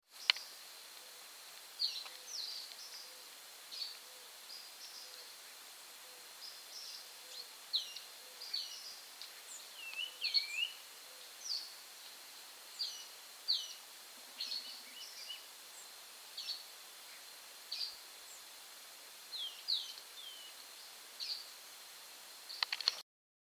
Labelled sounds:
Rufous-browed Peppershrike (Cyclarhis gujanensis)
- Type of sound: song
- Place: Belo Oriente, Minas Gerais, Brazil
- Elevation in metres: 260
- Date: 2014-03-19 09:00